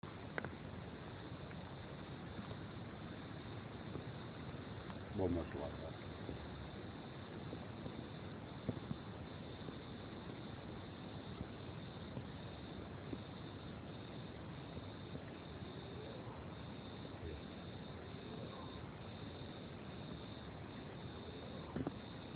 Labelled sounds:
Mottled Wood Owl (Strix ocellata)
- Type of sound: call
- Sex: female, male
- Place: Dang, Gujarat, India
- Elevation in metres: 600
- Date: 2013-02-15 20:00
- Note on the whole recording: listen till the end of the call.. its continous between 35- 60 sec time frame.. location: dangs, gujarat, india